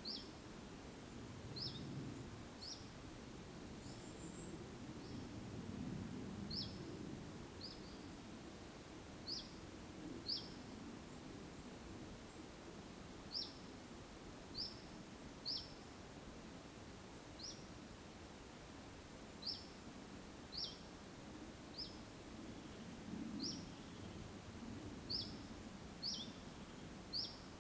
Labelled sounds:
Common Chiffchaff (Phylloscopus collybita)